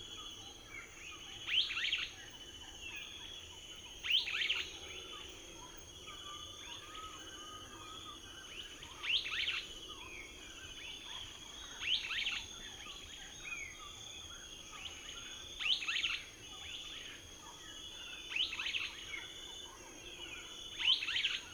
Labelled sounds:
Streaked Flycatcher (Myiodynastes maculatus)
- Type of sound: song